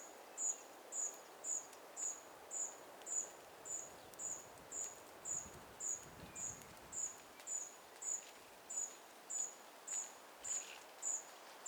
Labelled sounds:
Eurasian Wren (Troglodytes troglodytes)